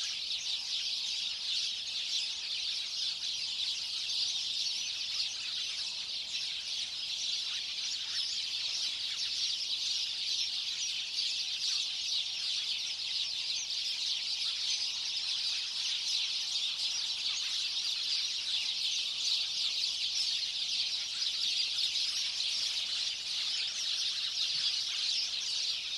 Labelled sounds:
Spanish Sparrow (Passer hispaniolensis)